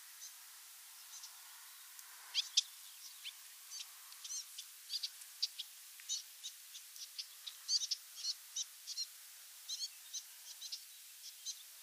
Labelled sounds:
Common Whitethroat (Curruca communis)
- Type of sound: begging call